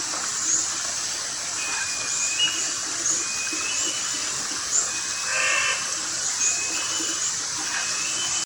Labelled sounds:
Semiplumbeous Hawk (Leucopternis semiplumbeus)
- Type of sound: song
- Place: Plantation Road, Panama Province, Panama
- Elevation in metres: 170
- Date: 2020-06-23 07:22
- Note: Creek noise in background. ID by Nando Quiroz